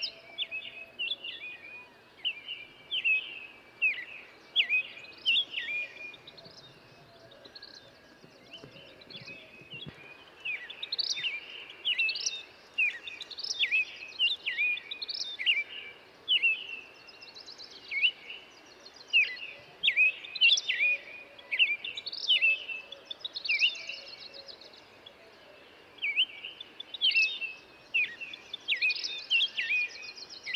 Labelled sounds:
Vermilion Flycatcher (Pyrocephalus obscurus)
- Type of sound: dawn song